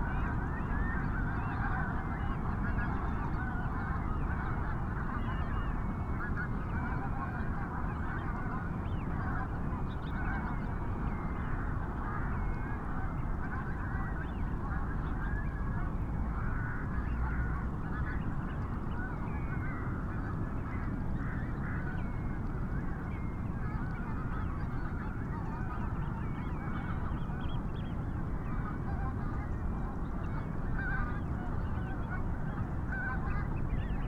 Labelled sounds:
Pink-footed Goose (Anser brachyrhynchus)